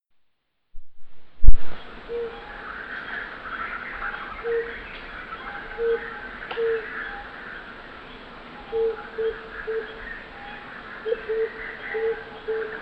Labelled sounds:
Tambourine Dove (Turtur tympanistria)
- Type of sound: song
- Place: Unguja Ukuu (western part of Jozani NP_rarely visited_includes birds from just outside the forest), Tanzania
- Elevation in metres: 35
- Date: 2021-01-27 08:09